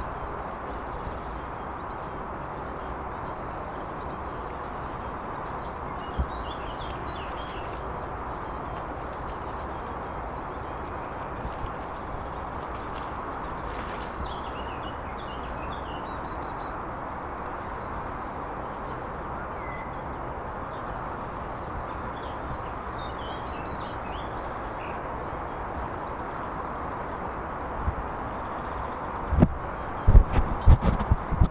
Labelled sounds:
Great Tit (Parus major)
- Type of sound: begging call